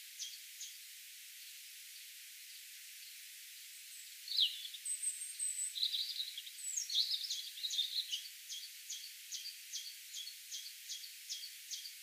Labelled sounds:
European Robin (Erithacus rubecula)
- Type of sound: song